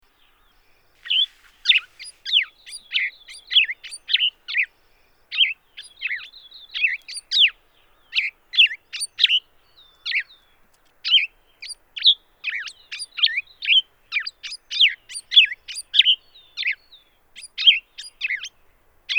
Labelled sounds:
Grey Vireo (Vireo vicinior)
- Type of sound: song
- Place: United States Devil's Kitchen Trail, Colorado National Monument, Mesa County, Colorado, United States
- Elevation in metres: 1300
- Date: 2012-04-30 06:20